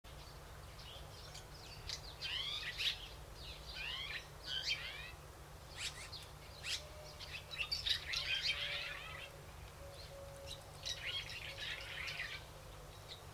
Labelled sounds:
Red-rumped Swallow (Cecropis daurica)
- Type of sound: call, flight call, song
- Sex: female, male
- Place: Santa María de Trassierra, Córdoba, Andalucía, Spain
- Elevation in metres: 400
- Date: 2017-08-20